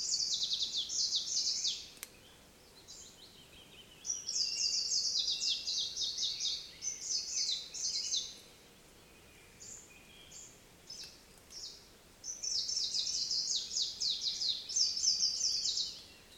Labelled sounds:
Greenish Warbler (Phylloscopus trochiloides)
- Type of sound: song